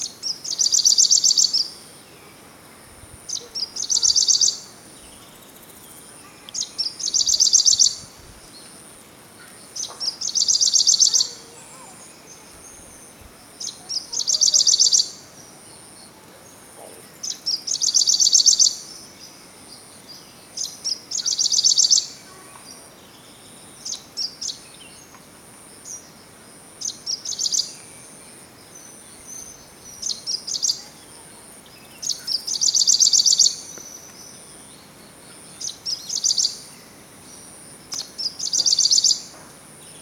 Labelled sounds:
Grey-breasted Prinia (Prinia hodgsonii)
- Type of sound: call
- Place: Kakkadampoyil, Malappuram, Kerala, India
- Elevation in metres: 650
- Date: 2015-06-05 09:15